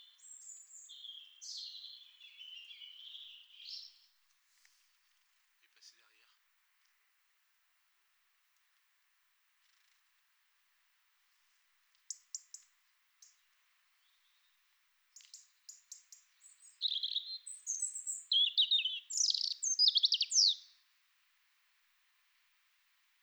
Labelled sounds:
European Robin (Erithacus rubecula)
- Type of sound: song